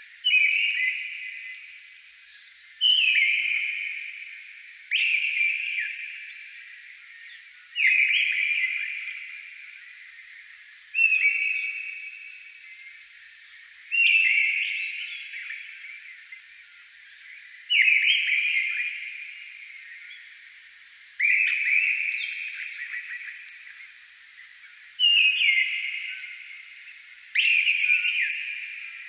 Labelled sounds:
Mistle Thrush (Turdus viscivorus)